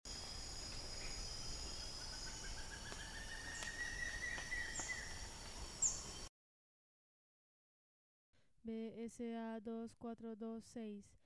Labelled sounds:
Greyish Mourner (Rhytipterna simplex)
- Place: PNN Chiribiquete, cuñaré, Colombia
- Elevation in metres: 350
- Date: 2000-11-01